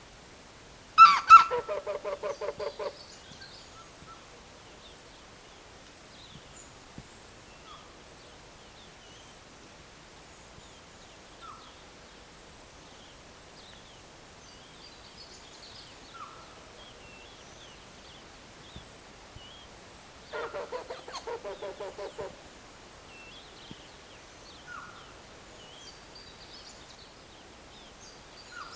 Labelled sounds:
Giant Coua (Coua gigas)